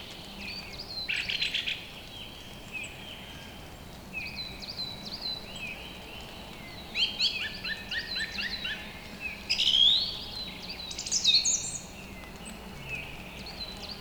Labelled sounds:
Song Thrush (Turdus philomelos)
- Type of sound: song